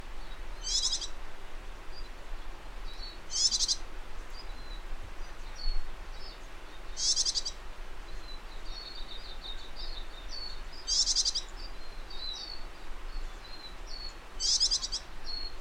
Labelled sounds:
Silvereye (Zosterops lateralis)
- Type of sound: call
- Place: Kaiteriteri, Tasman District, Tasman, New Zealand
- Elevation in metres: 20
- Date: 2018-02-02 07:00